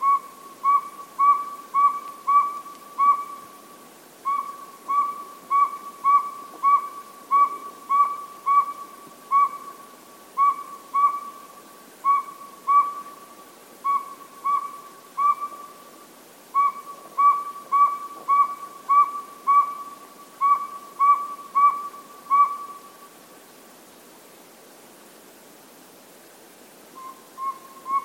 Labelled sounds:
Northern Saw-whet Owl (Aegolius acadicus)